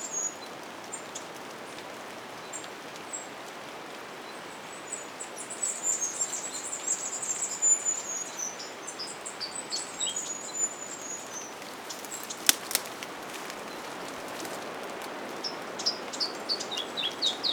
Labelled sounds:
Black-crested Warbler (Myiothlypis nigrocristata)
- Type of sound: song